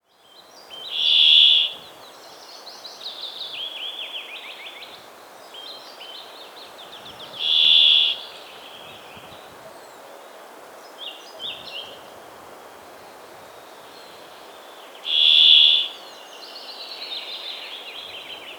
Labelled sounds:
Brambling (Fringilla montifringilla)
- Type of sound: song
- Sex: male
- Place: Sannanlahti, Lumijoki, Pohjois-Pohjanmaa, Finland
- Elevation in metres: 0
- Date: 2022-05-23 11:35